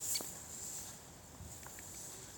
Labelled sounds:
Great Spotted Woodpecker (Dendrocopos major)
- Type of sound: call
- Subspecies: pinetorum
- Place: Katowice Voivodeship (near Katowice), Katowice, Województwo Śląskie, Poland
- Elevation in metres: 280
- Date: 2023-10-16 11:46